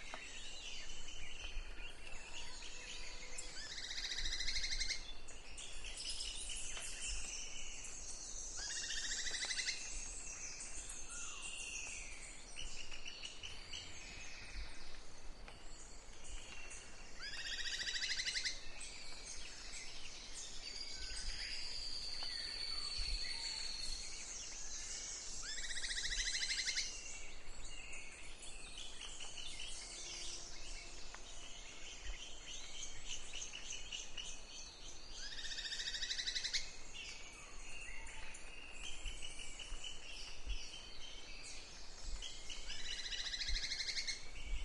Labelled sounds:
White-throated Spadebill (Platyrinchus mystaceus)
- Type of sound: song